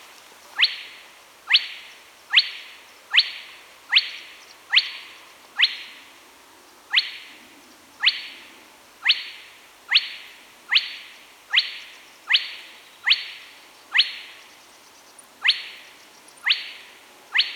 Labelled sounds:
Spotted Crake (Porzana porzana)
- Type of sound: song
- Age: adult
- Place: Uppsala, Uppsala, Uppsala län, Sweden
- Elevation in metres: 0
- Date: 2021-06-17 23:59